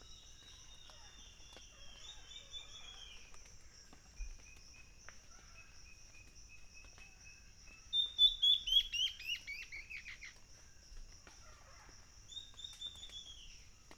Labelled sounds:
Southern Chestnut-tailed Antbird (Sciaphylax hemimelaena)
- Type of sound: song